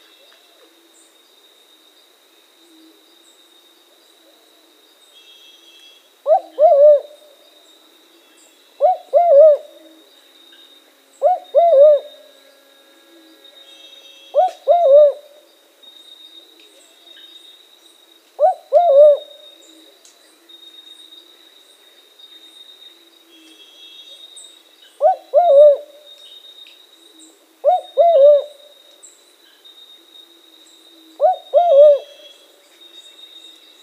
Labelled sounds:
Plumbeous Pigeon (Patagioenas plumbea)
- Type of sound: song